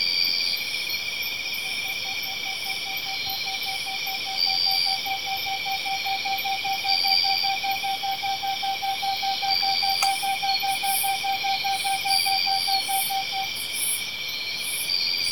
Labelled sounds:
Rufescent Screech Owl (Megascops ingens)
- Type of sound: song
- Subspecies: colombianus
- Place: RNA Arrierito Antioqueño, Anorí, Antioquia, Colombia
- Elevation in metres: 1800
- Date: 2020-03-02 20:18